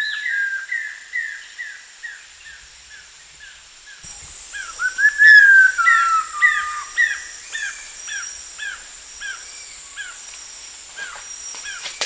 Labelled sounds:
Black-throated Wren-Babbler (Turdinus atrigularis)